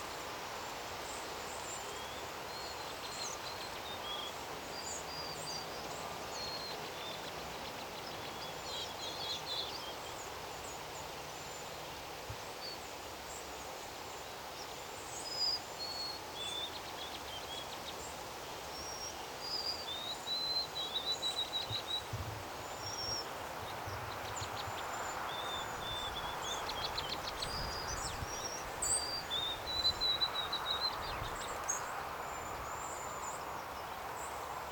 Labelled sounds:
White-throated Sparrow (Zonotrichia albicollis)
- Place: Hyland-Bush-Anderson Lakes Park Reserve (near Bloomington), Hennepin County, Minnesota, United States
- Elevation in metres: 260
- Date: 2021-10-29 10:00